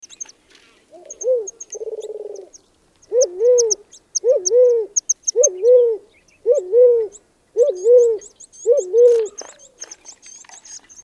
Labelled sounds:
Mourning Collared Dove (Streptopelia decipiens)
- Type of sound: song
- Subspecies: decipiens
- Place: Bilen Lodge, Ethiopia
- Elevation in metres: 800
- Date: 2014-12-22 17:00
- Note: song from a bird perched high in an acacia in open, grazed acacia savanna